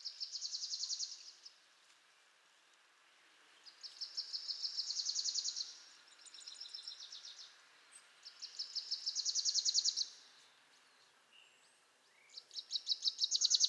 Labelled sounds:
Rufous-capped Warbler (Basileuterus rufifrons)